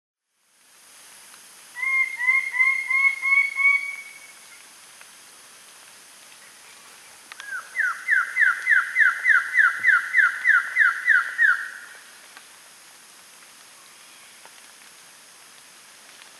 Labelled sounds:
Lesser Bird-of-paradise (Paradisaea minor)
- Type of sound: song
- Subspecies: minor
- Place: Nena River, West Sepik Province, Papua New Guinea
- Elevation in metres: 340
- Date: 2010-02-04 12:25
- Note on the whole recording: Among at least four males at lek